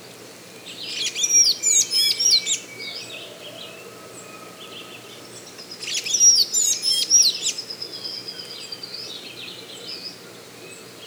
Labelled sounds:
Golden-chevroned Tanager (Thraupis ornata)
- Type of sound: song